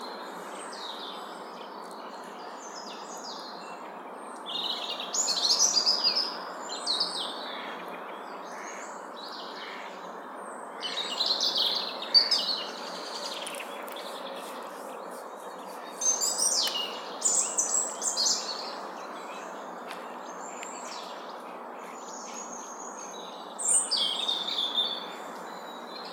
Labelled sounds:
European Robin (Erithacus rubecula)
- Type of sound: song